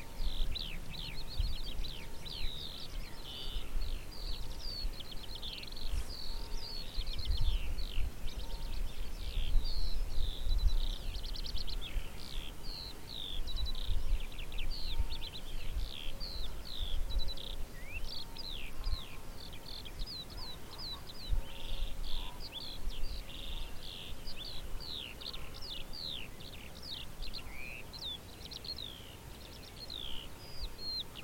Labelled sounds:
Eurasian Skylark (Alauda arvensis)
- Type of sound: song